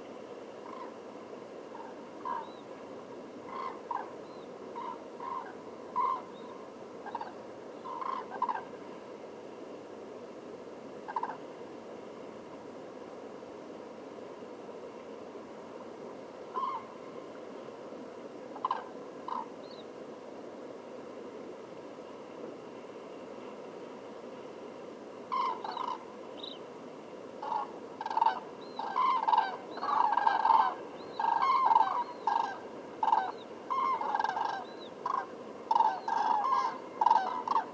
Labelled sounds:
Common Crane (Grus grus)
- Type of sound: nocturnal flight call